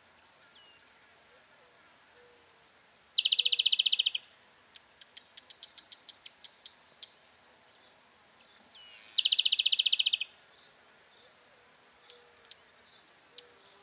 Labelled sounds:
Rufous-winged Sparrow (Peucaea carpalis)
- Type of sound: song